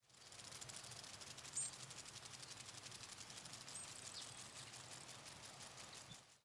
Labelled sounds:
Yellow-crowned Bishop (Euplectes afer)
- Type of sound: song
- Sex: male
- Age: adult
- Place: Alpiarça, Alpiarça, Santarém, Portugal
- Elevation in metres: 10
- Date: 2021-07-04 09:00